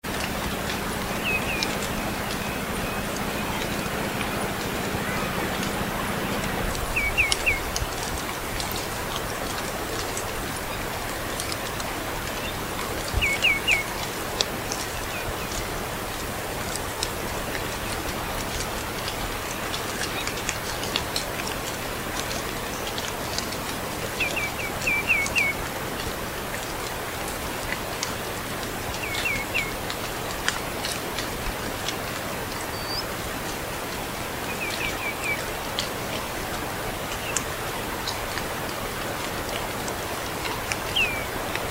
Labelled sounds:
Common Redshank (Tringa totanus)
- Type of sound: Call, call
- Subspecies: eurhina
- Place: Dhikala Forest Rest House, Jim Corbett N.P., Uttaranchal, India
- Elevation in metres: 600
- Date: 2011-03-05
- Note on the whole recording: Several birds seen here on the mudflats below the lodge